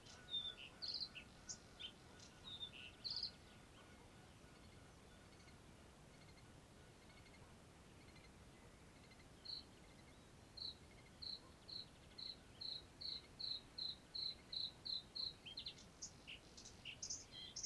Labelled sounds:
Bluethroat (Luscinia svecica)
- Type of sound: song